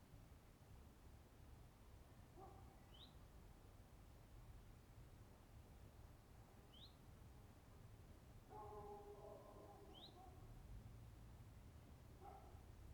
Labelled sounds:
Common Chiffchaff (Phylloscopus collybita)